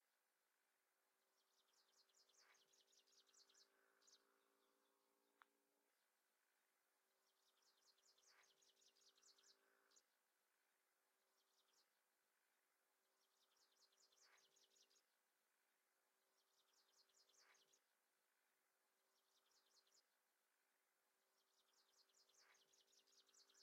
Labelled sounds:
Dead Sea Sparrow (Passer moabiticus)
- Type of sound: song
- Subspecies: moabiticus
- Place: Uğurcuk Köyü, Birecik, Şanlıurfa, Turkey
- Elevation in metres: 380
- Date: 2011-07-26 16:00